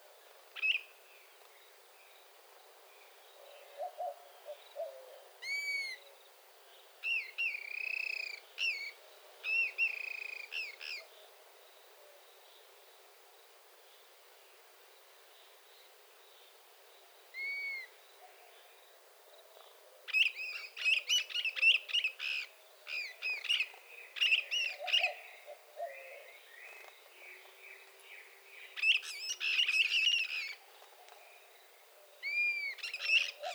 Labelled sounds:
Dusky-capped Flycatcher (Myiarchus tuberculifer)
- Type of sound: call